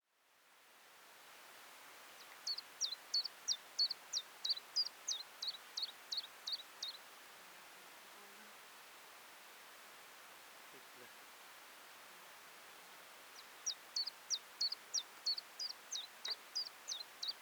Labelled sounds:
Common Chiffchaff (Phylloscopus collybita)
- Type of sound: song
- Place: Kalana, Hiiumaa vald, Hiiu maakond, Estonia
- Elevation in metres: 0
- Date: 2023-05-15 09:30